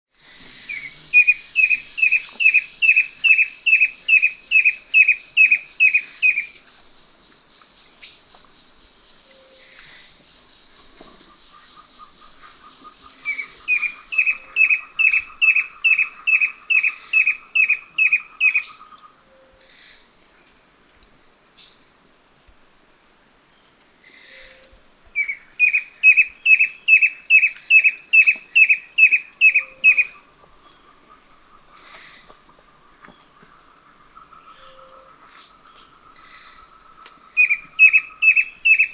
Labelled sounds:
Stripe-chested Antwren (Myrmotherula longicauda)
- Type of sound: Song
- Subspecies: soderstromi
- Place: El Para, east of Archidona, Napo, Ecuador
- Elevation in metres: 750
- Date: 2011-01-14 11:20